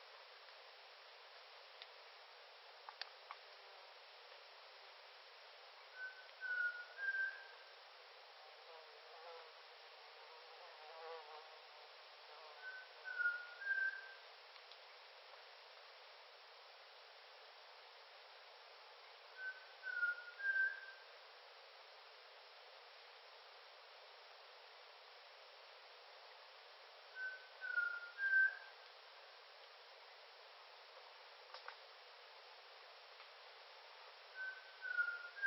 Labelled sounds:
Rusty-tinged Antpitta (Grallaria przewalskii)
- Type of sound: song